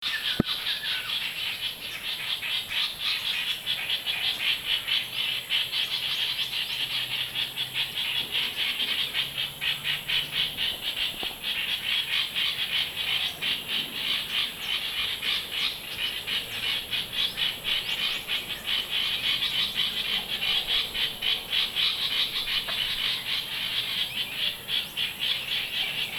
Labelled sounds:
Streak-eared Bulbul (Pycnonotus conradi)
- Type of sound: call
- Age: adult
- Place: Mingaladon Township (near Yangon), Yangon (North), Yangon Region, Myanmar
- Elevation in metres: 30
- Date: 2022-09-30 13:30